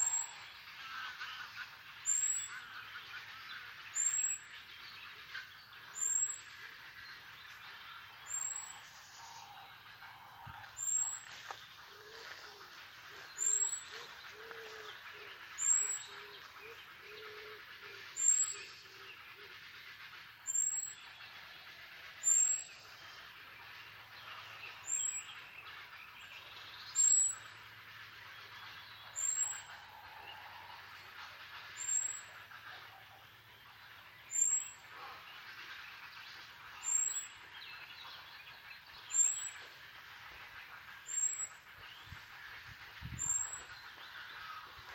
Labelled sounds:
Common Blackbird (Turdus merula)
- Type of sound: alarm call